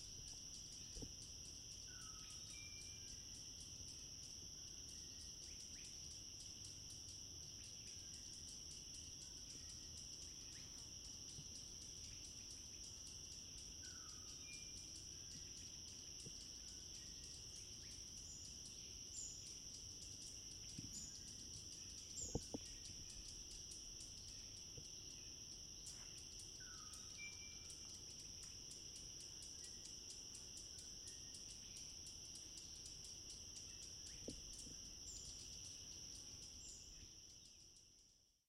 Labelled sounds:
Andaman Flowerpecker (Dicaeum virescens)
- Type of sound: call